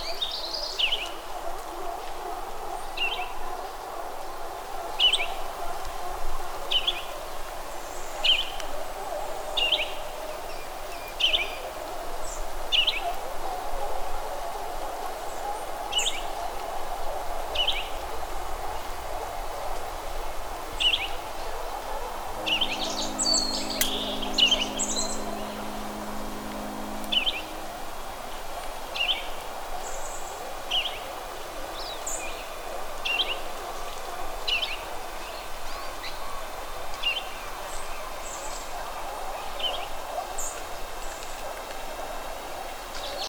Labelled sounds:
Purple Finch (Haemorhous purpureus)
- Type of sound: call